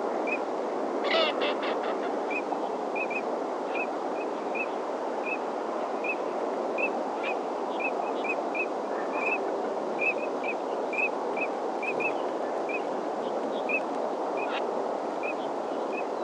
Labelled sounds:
Eurasian Teal (Anas crecca)
- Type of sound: nocturnal flight call
- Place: 浙江, China
- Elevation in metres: 5
- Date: 2024-03-09 20:46
- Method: in net